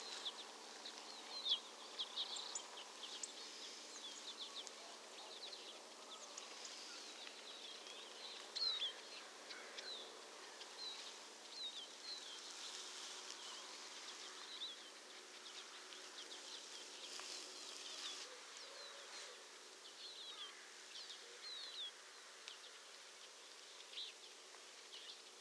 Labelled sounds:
Lesser Redpoll (Acanthis cabaret)
- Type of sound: call, flight call, song
- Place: Saint-Léger-en-Yvelines, Yvelines, Île-de-France, France
- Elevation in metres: 130
- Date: 2021-01-24 08:30